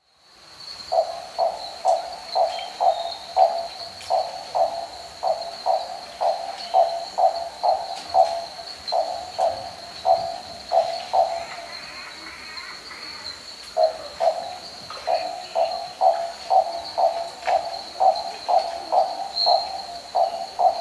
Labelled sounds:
Large-tailed Nightjar (Caprimulgus macrurus)
- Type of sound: song
- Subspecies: schlegelii
- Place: Coen River, Oyala Thumotang National Park, Queensland, Australia
- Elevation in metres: 80
- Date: 2018-08-31 04:30
- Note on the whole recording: Croaking song